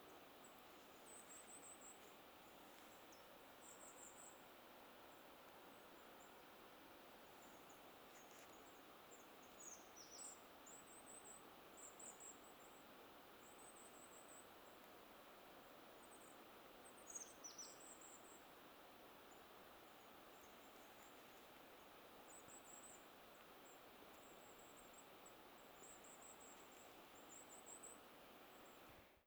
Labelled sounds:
Goldcrest (Regulus regulus)
- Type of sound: call